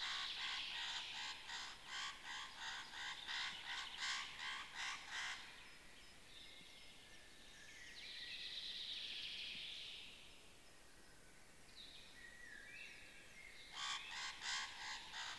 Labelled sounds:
Spotted Nutcracker (Nucifraga caryocatactes)